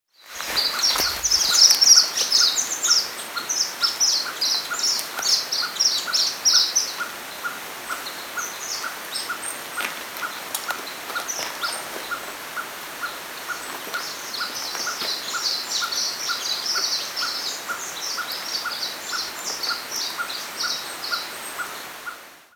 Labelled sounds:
Glossy Flowerpiercer (Diglossa lafresnayii)
- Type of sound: song
- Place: Yanacocha reserve, Pichincha, Ecuador
- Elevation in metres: 4200
- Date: 2019-01-26 11:00